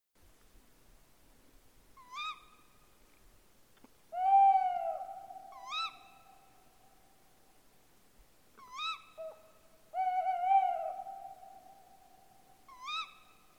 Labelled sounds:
Tawny Owl (Strix aluco)
- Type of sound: call, flight call, song
- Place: Czarna Białostocka (near Gmina Czarna Białostocka), białostocki, Podlaskie Voivodeship, Poland
- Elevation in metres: 140
- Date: 2014-03-08 01:30